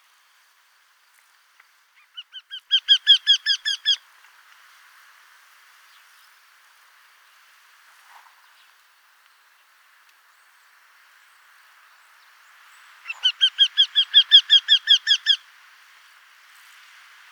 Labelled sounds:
Eurasian Wryneck (Jynx torquilla)
- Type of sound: song
- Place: Comuna Jurilovca, Județul Tulcea, Romania
- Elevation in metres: 70
- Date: 2014-06-24 17:30